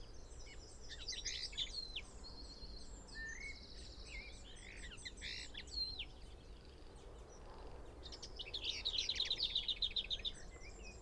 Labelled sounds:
Lesser Whitethroat (Curruca curruca)
- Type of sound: song